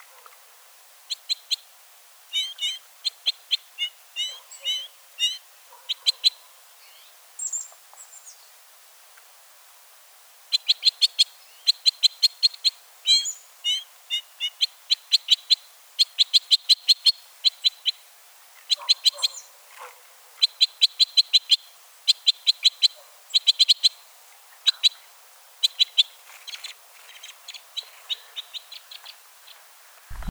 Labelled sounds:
Two-barred Crossbill (Loxia leucoptera)
- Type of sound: song